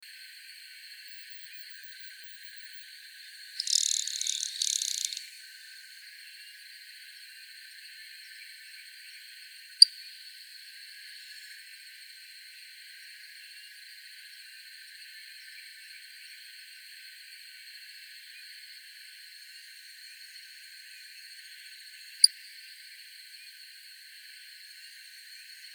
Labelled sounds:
Sickle-winged Nightjar (Eleothreptus anomalus)
- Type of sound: call, song
- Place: Barragem do Rio Piraquara, Parana, Brazil
- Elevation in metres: 900
- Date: 2018-10-14 18:30